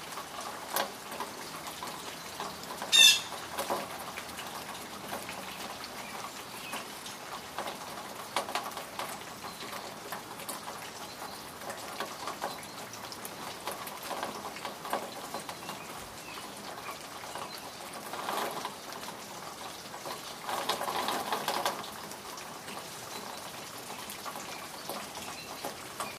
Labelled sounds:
Blue Jay (Cyanocitta cristata)
- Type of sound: call